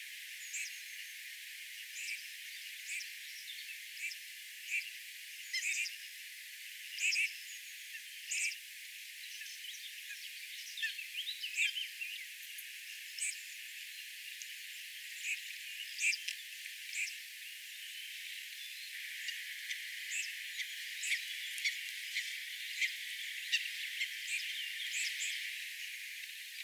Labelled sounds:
Red-crested Pochard (Netta rufina)
- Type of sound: call
- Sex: female, male
- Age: adult
- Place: Arrondissement de Bourg-en-Bresse (near Versailleux), Ain, Auvergne-Rhône-Alpes, France
- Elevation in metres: 280
- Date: 2023-05-23 11:00